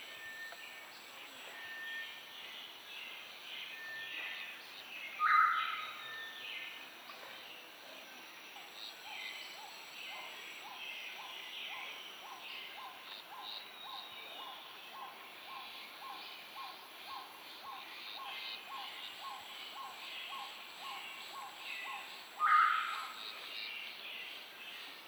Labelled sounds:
Black-capped Tinamou (Crypturellus atrocapillus)
- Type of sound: song